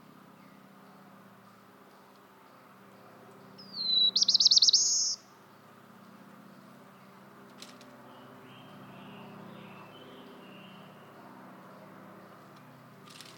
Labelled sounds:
Black-throated Blue Warbler (Setophaga caerulescens)
- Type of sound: song
- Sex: male
- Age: adult
- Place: Lancy Brook Wetlands Brookline / Mason, Hillsborough County, New Hampshire, United States
- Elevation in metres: 110
- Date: 2021-06-20 10:30